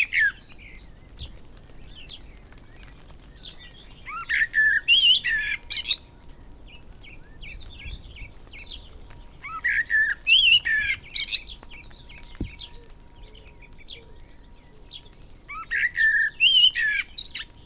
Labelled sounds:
Common Blackbird (Turdus merula)
- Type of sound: song